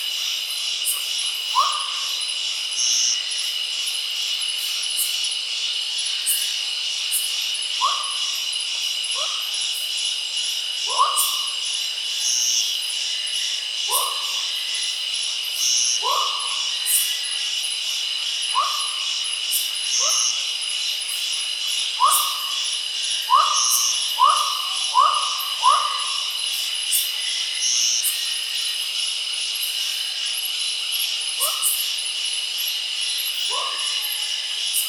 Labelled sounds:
Hylarana glandulosa
- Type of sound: advertisement call